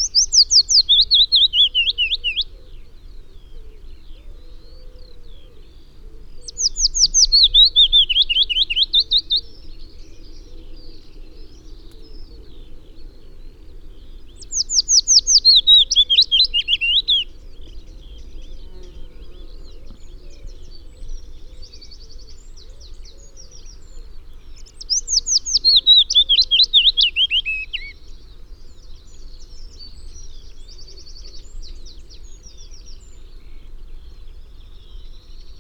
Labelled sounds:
Willow Warbler (Phylloscopus trochilus)
- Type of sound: song